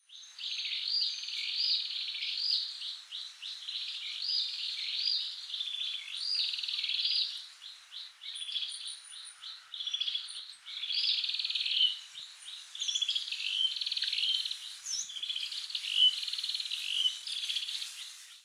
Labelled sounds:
Dark-necked Tailorbird (Orthotomus atrogularis)
- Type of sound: song
- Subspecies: nitidus
- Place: Green Climbers Home, Thakhek, Khammouane, Laos
- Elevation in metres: 220
- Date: 2022-02-25 07:30